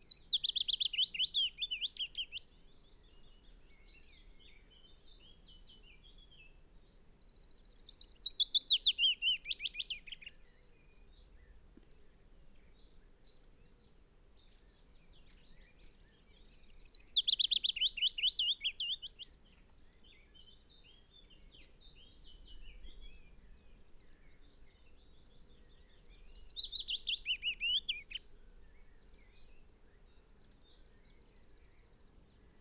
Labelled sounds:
Willow Warbler (Phylloscopus trochilus)
- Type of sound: song